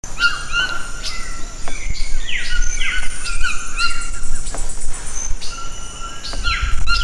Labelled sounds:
Slate-colored Seedeater (Sporophila schistacea)
- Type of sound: song
- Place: Novo Mundo, State of Mato Grosso, Brazil
- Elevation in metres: 240
- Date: 2018-10-01 07:45
- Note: In a shrubby/forest flooded varzea